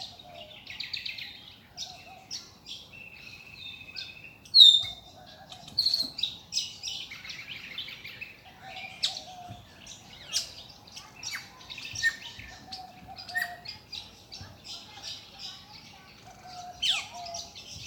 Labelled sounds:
Australasian Figbird (Sphecotheres vieilloti)
- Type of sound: song